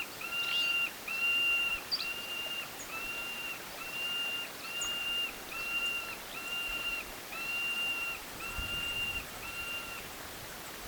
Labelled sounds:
American Dusky Flycatcher (Empidonax oberholseri)
- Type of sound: song